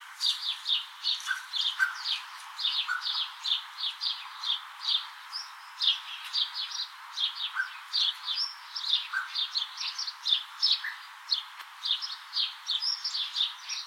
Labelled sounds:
Common Blackbird (Turdus merula)
- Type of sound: call
- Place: Augsburg, Vogelmauer, Germany
- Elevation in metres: 480
- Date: 2015-03-20 11:30
- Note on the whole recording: "Distress Call" the bird was making this sound for 30-40 min.! - in neighberhoods garden , sound was trapped This "Common Blackbird" was "Abnormal!! Stressed!" cause: I think there were stress for all birds in this habitat - >>> by heavy working machines since 10 days, and lost breeding area in the garden this saison (strong destruction tree-cut 2 weeks before) and perhaps from "partial solar eclipse" 1/2 hour before!<<<